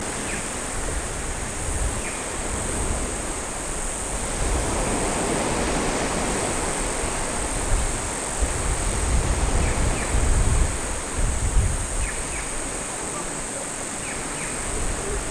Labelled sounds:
Black-chested Jay (Cyanocorax affinis)
- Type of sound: call
- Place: La Chocoana, Guachalito, Nuquí, Chocó, Colombia
- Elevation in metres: 2
- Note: In tall mature growth by the sea (which is audible too)